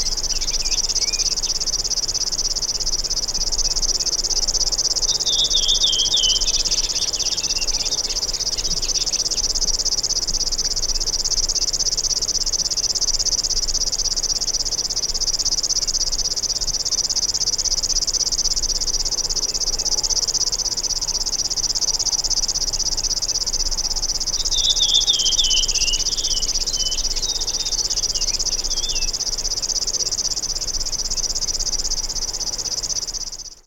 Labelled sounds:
River Warbler (Locustella fluviatilis)
- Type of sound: song